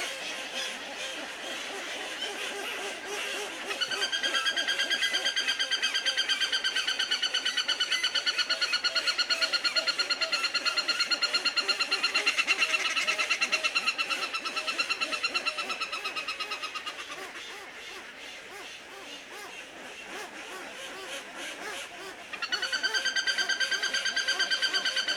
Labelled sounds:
Westland Petrel (Procellaria westlandica)